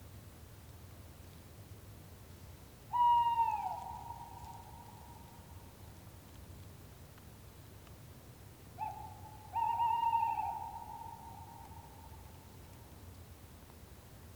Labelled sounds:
Tawny Owl (Strix aluco)